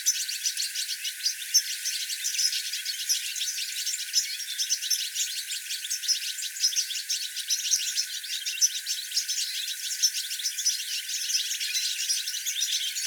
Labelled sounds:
European Goldfinch (Carduelis carduelis)
- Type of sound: call